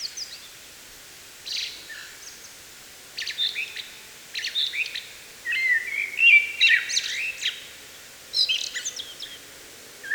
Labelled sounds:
Song Thrush (Turdus philomelos)
- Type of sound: song